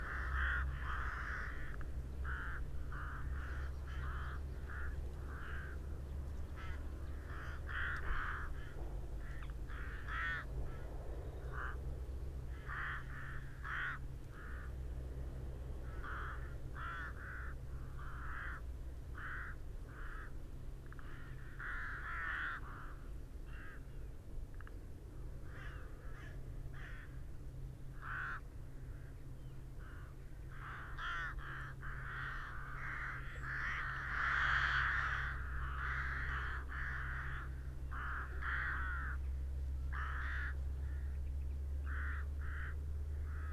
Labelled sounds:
Rook (Corvus frugilegus)
- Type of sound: call, flight call
- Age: adult
- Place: Ryedale District, (near West Lutton), North Yorkshire, England, United Kingdom
- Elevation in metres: 90
- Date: 2020-11-03 08:58